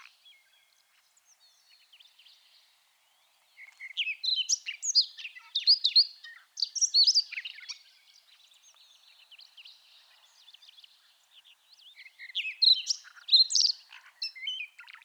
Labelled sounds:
Siberian Rubythroat (Calliope calliope)
- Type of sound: song